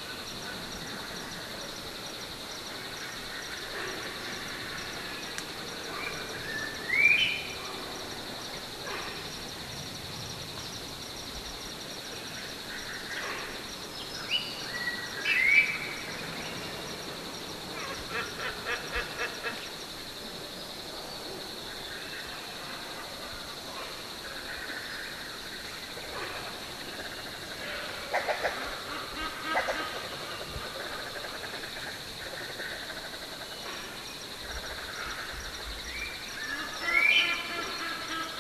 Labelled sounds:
Tanzanian Illadopsis (Illadopsis distans)